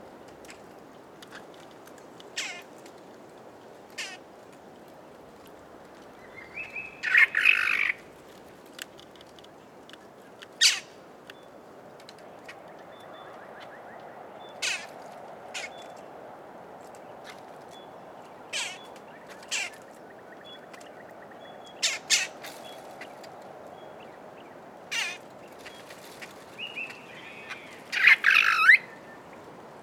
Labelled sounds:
White-browed Babbler (Pomatostomus superciliosus)
- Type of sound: call, song
- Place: Gluepot, South Australia, Australia
- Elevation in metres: 80
- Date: 2021-09-19 08:30
- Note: A pair of White-Browed Babblers foraging from tree to tree for breakfast in mallee scrub. Their voices are clear, pitched above the soughing of the wind through sheoaks and gums